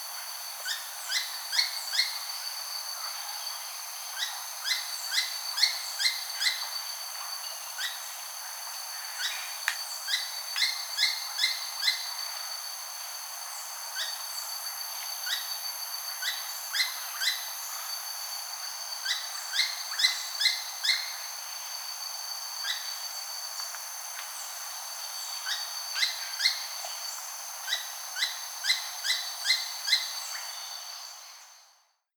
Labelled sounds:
Buff-throated Tody-Tyrant (Hemitriccus rufigularis)
- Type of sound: call
- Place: Wild Sumaco, Napo, Ecuador
- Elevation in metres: 1400
- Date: 2017-10-19 10:00